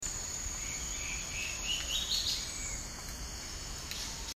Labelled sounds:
Dusky-throated Antshrike (Thamnomanes ardesiacus)
- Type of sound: song
- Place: Finca El Porvenir, Puerto Losada, Colombia
- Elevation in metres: 360
- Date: 2017-06-11 06:30
- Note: En altura media y alta de bosque tropical húmedo